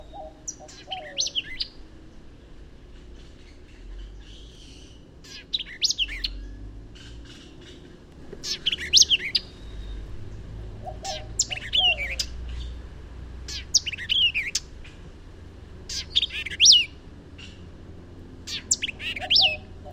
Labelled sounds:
White-eyed Vireo (Vireo griseus)
- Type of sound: song
- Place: Mérida, Merida, Yucatán, Mexico
- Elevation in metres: 10
- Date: 2017-02-17 16:00
- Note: wilstronics mono amplified Dr05